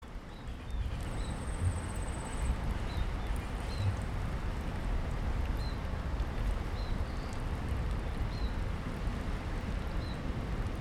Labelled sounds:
Yellow-faced Grassquit (Tiaris olivaceus)
- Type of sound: song
- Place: Puerto Plata, Dominican Republic
- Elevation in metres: 60
- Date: 2015-01-19 14:00